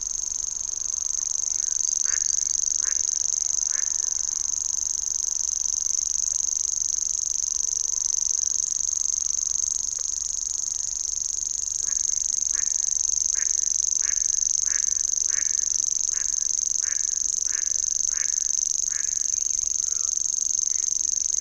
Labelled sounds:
Common Grasshopper Warbler (Locustella naevia)
- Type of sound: song